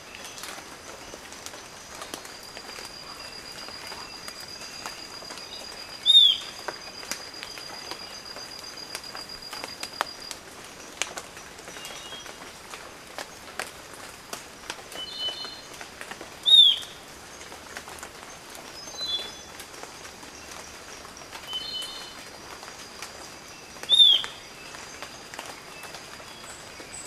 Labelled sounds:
Ochre-breasted Antpitta (Grallaricula flavirostris)
- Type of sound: song